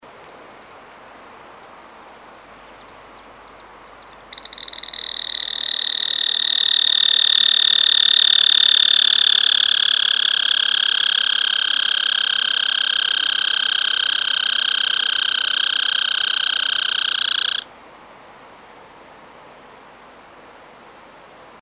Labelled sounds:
Paramo Tapaculo (Scytalopus opacus)
- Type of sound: song after playback
- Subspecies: androstictus
- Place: Zamora-Chinchipe: Quebrada Calderón, upper Río Isimanchi, Cordillera Las Lagunillas, Ecuador
- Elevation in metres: 3250
- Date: 2004-11-17 8:00
- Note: Tape ref. B 237-237